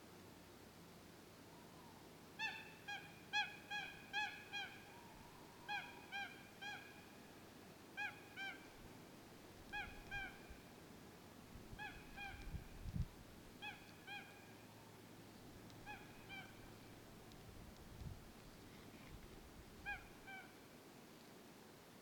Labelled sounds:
Eurasian Coot (Fulica atra)
- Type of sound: nocturnal flight call
- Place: Jullouville, Manche, Normandie, France
- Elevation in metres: 110
- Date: 2024-04-15 03:00